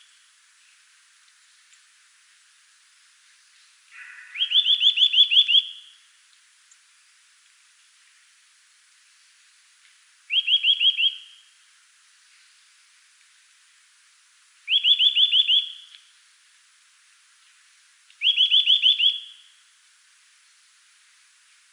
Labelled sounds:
Eurasian Nuthatch (Sitta europaea)
- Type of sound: song